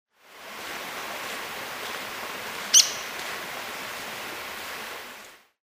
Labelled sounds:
Arizona Woodpecker (Leuconotopicus arizonae)
- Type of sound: call
- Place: South Fork Road, Portal, Arizona, United States
- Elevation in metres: 1600
- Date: 2015-03-31 17:24